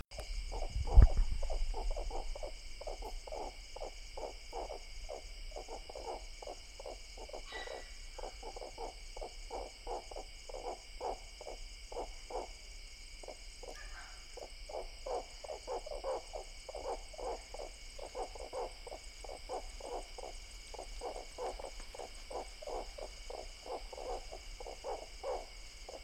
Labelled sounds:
Rote Boobook (Ninox rotiensis)
- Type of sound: song
- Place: Bolatena, Roti, Indonesia
- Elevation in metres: 20
- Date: 2009-08-10 20:00
- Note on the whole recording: A series of recordings of a pair of Rote Boobook, now split from Southern Boobook - based on morphological, genetic and vocal differences. This pair was also photographed. More info about this observation and about splitting this species: Verbelen, P. (2010) First field observations of Ninox (novaeseelandiae) rotiensis on Roti island, Lesser Sundas, Indonesia. BirdingASIA 13: 85-89. Chyi Yin Gwee, Les Christidis, James A. Eaton, Janette A. Norman, Colin R. Trainor, Philippe Verbelen, Frank E. Rheindt. Bioacoustic and multi-locus DNA data of Ninox owls support high incidence of extinction and colonisation on small, low-lying islands across Wallacea. Molecular Phylogenetics and Evolution. December 2016